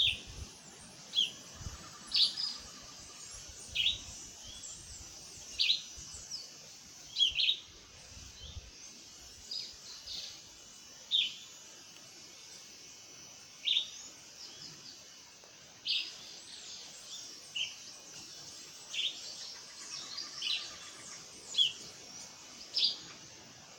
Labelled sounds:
Yellow-green Vireo (Vireo flavoviridis)
- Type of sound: song